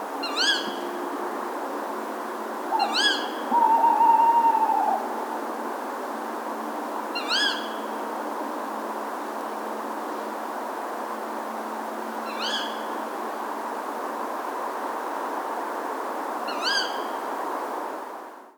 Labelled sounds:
Tawny Owl (Strix aluco)